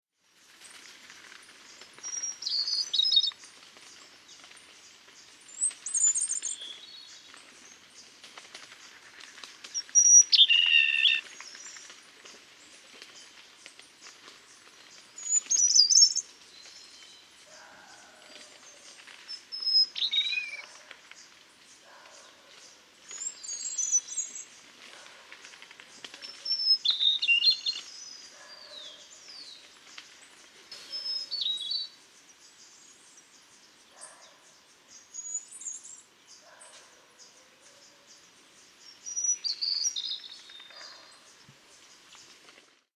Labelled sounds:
Black-billed Nightingale-Thrush (Catharus gracilirostris)
- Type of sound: song
- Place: Mirador de Quetzales, km70 Cerro de la Muerte, San José, Costa Rica
- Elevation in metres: 2750
- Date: 2010-03-17 16:00